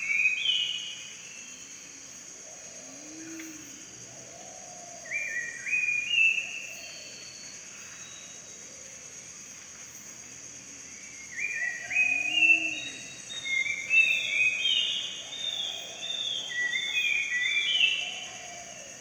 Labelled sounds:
Sulawesi Babbler (Pellorneum celebense)
- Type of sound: song